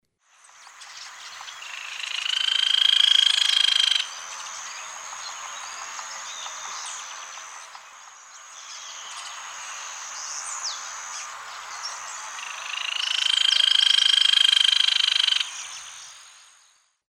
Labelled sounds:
Golden-olive Woodpecker (Colaptes rubiginosus)
- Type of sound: rattle call
- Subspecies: rubripileus
- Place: Pichincha: near Puerto Quito, Ecuador
- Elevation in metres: 400